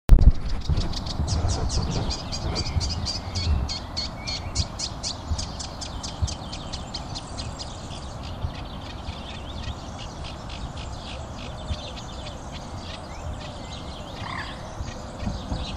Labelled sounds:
African Reed Warbler (Acrocephalus baeticatus)
- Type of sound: song
- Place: parque del alamillo, sevilla, andalucía, Spain
- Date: 2014-05-18